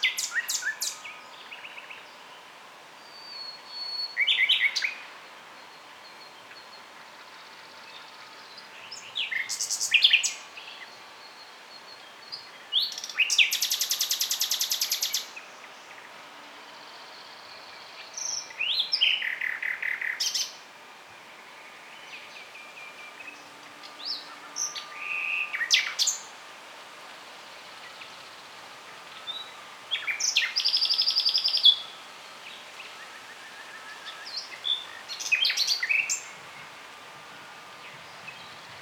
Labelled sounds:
Common Nightingale (Luscinia megarhynchos)
- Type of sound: song